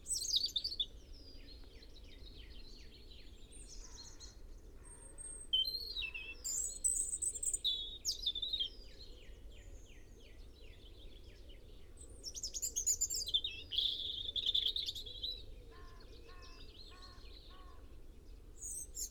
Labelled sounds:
European Robin (Erithacus rubecula)
- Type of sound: song